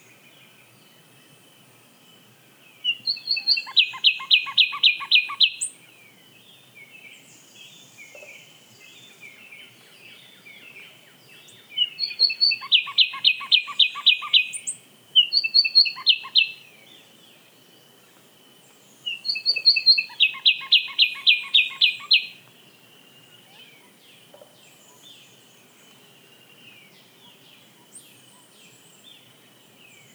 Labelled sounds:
Sepia-brown Wren (Cinnycerthia olivascens)